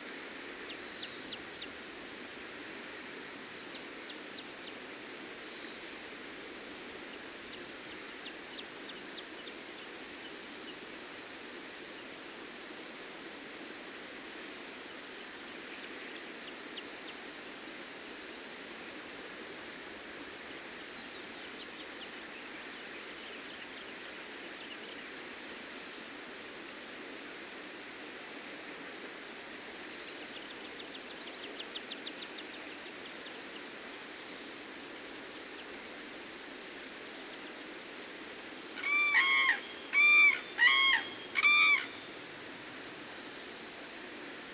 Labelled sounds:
Common Crane (Grus grus)